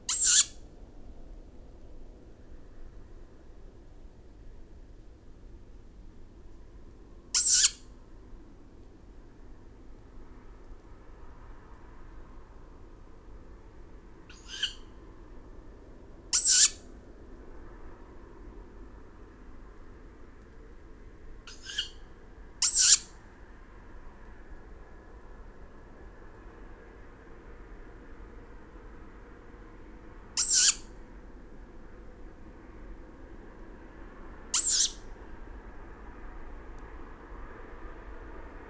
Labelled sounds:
Tawny Owl (Strix aluco)
- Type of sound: call